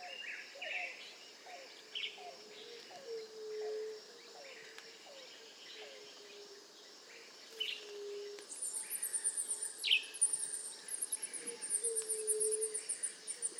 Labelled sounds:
Yellow-billed Cuckoo (Coccyzus americanus)
- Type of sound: song